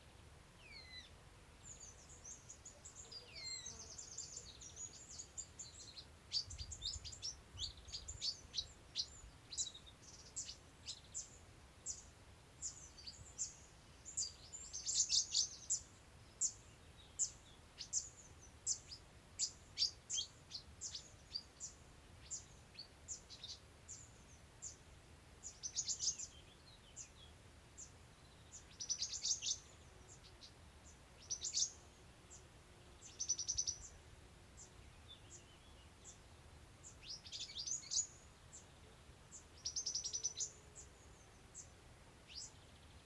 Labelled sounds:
Pin-tailed Whydah (Vidua macroura)